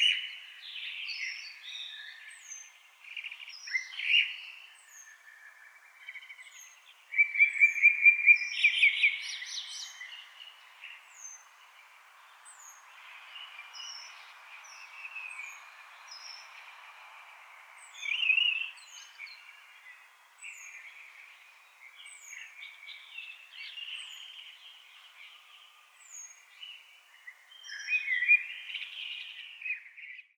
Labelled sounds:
Chinese Blackbird (Turdus mandarinus)